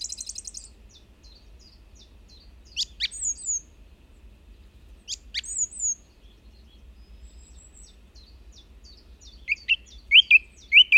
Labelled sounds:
Song Thrush (Turdus philomelos)
- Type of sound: song